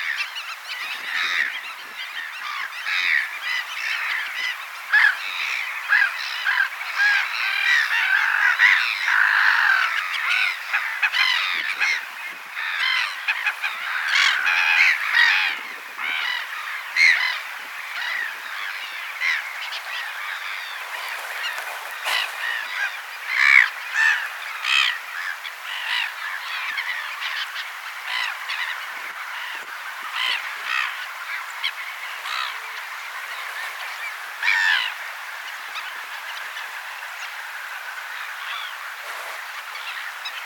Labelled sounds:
Hudsonian Godwit (Limosa haemastica)
- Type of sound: call